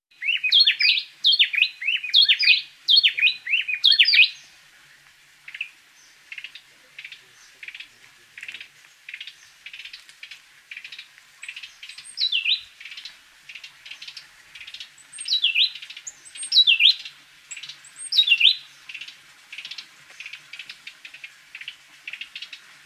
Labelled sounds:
Grey-breasted Wood Wren (Henicorhina leucophrys)
- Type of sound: song
- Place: Abra Patricia road, San Martín, Peru
- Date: 2007-12-29 10:30
- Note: ID certainty 100%. (Archiv. tape 523 side A track 122 seq. A)